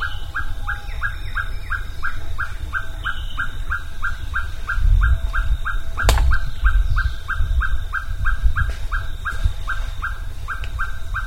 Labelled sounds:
Blackish Tapaculo (Scytalopus latrans)
- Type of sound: song